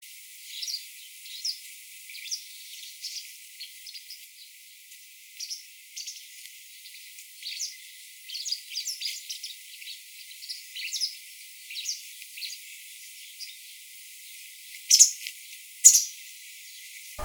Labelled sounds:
White Wagtail (Motacilla alba)
- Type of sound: call
- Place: Abchasia, Pizunda, Georgia
- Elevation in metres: 80
- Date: 2014-08-24 07:30